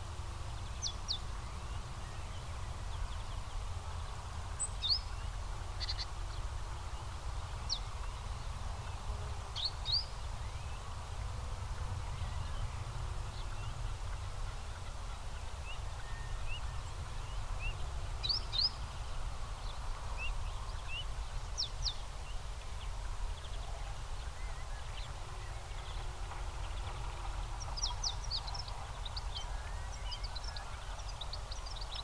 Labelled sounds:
Great Tit (Parus major)
- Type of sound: call